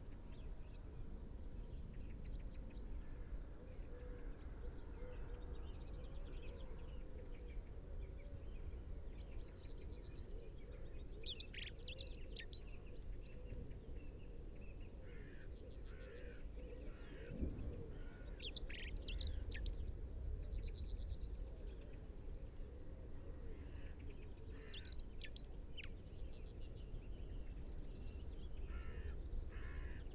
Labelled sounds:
Dunnock (Prunella modularis)
- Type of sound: song